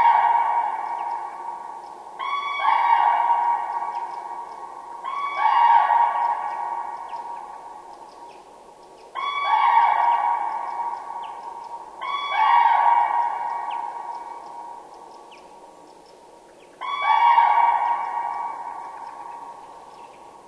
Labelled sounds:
Common Crane (Grus grus)